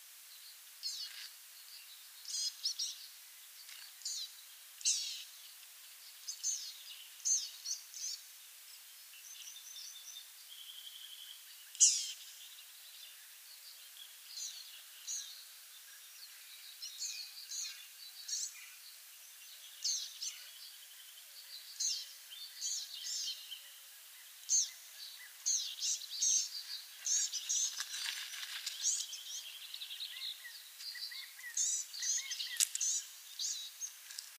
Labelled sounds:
Blue-grey Gnatcatcher (Polioptila caerulea)